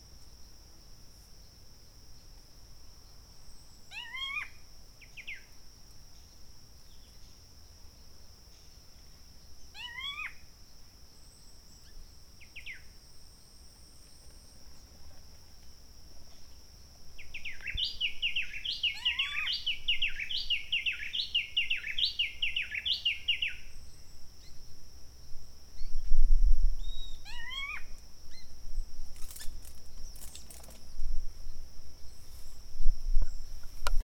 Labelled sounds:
Spectacled Thrush (Turdus nudigenis)
- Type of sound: call